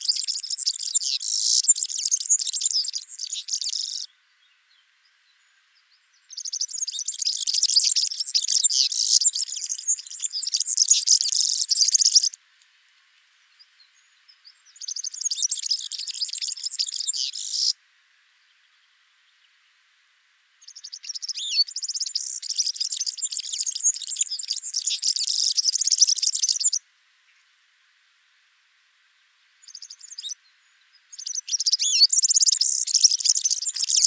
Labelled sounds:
European Serin (Serinus serinus)
- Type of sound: song